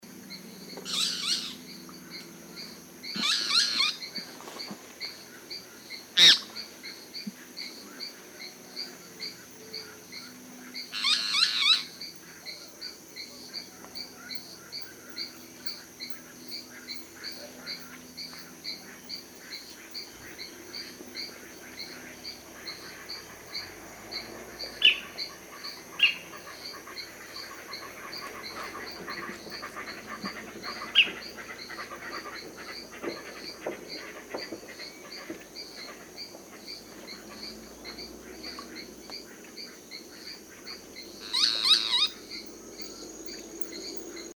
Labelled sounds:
Boat-billed Flycatcher (Megarynchus pitangua)
- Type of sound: song
- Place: Miranda, MS. Refúgio da Ilha, Brazil
- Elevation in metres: 110
- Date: 2013-10-11 18:15
- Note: along levée with water on one side and forest on the other